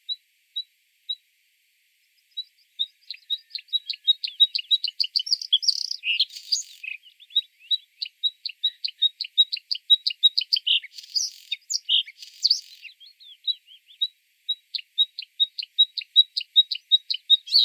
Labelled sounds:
Bluethroat (Luscinia svecica)
- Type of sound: song